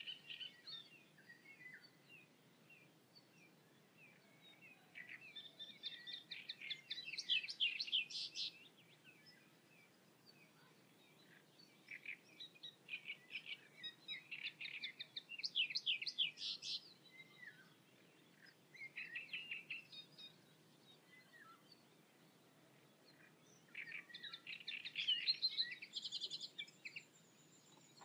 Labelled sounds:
Common Linnet (Linaria cannabina)
- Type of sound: song